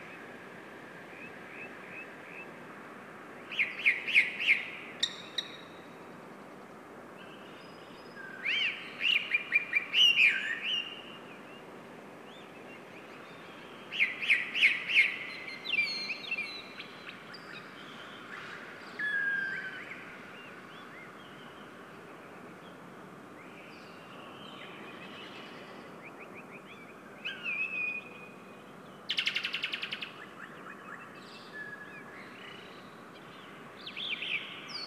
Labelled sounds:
Chinese Blackbird (Turdus mandarinus)